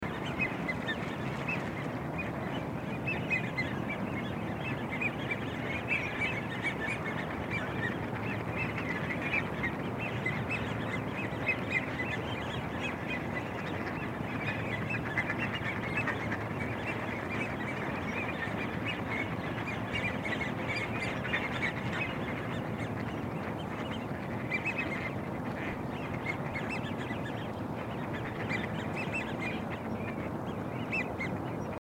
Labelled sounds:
American Wigeon (Mareca americana)
- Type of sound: call
- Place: Tucson, Pima County, Arizona, United States
- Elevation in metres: 700
- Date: 2018-01-04 09:30
- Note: Urban wildlife preserve with reclaimed water retention basins. There was about 500 American Wigeon in the basin of shallow water. Hundreds of other dabbling duck species as well